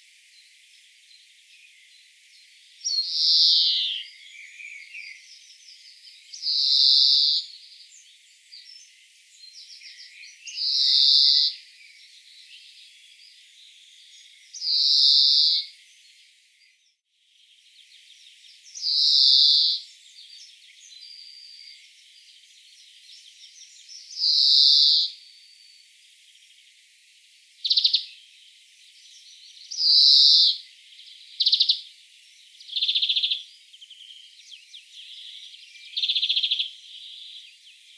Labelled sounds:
European Greenfinch (Chloris chloris)
- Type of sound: song